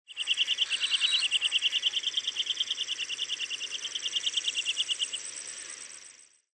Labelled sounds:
Grimwood's Longclaw (Macronyx grimwoodi)
- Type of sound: song
- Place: Chitunta plain, Mwinilunga, North-Western province, Zambia
- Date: 2019-09-23 17:00